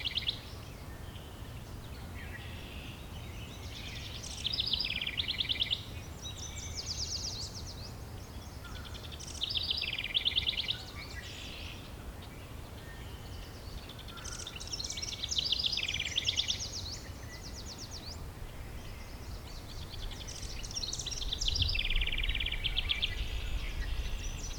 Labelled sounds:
House Wren (Troglodytes aedon)
- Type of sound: song